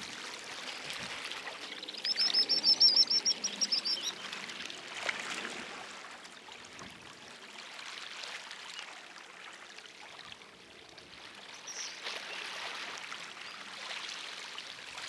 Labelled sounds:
Dunlin (Calidris alpina)
- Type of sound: call